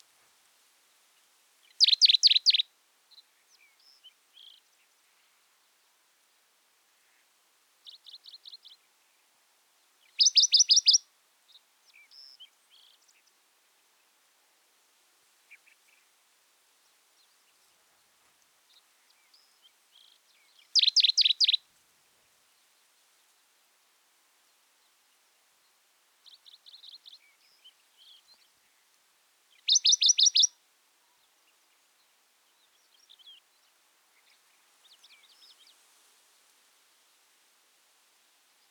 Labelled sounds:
Dusky Warbler (Phylloscopus fuscatus)
- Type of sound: song